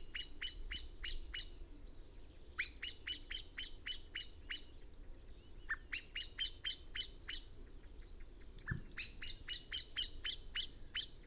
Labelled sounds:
Common Blackbird (Turdus merula)